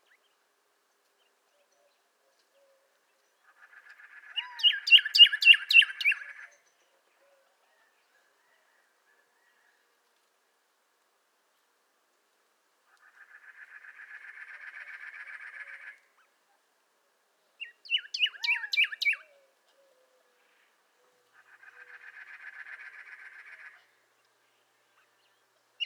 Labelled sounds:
Pyrrhuloxia (Cardinalis sinuatus)
- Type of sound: song